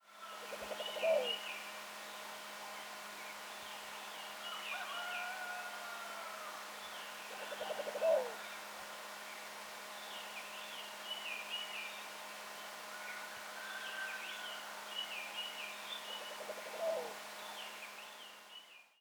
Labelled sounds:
Southern White-faced Owl (Ptilopsis granti)
- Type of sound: song
- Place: Otjozondjupa Region, Namibia
- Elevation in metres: 1200
- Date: 2018-11-08 04:30